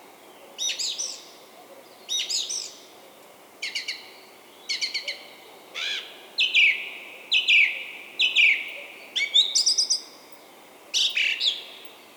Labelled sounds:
Song Thrush (Turdus philomelos)
- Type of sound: song